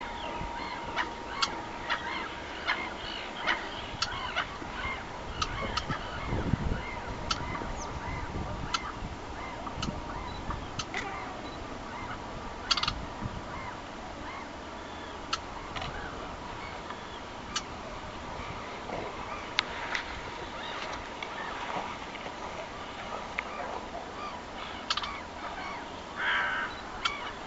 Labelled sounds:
Sedge Warbler (Acrocephalus schoenobaenus)
- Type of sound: alarm call
- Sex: female
- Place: Alatyr, Russian Federation
- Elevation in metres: 120
- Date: 2012-07-23